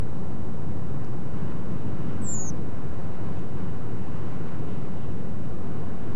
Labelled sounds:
Redwing (Turdus iliacus)
- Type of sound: nocturnal flight call
- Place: Tory Island, County Donegal, County Donegal, Ireland
- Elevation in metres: 10
- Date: 2021-10-31 03:00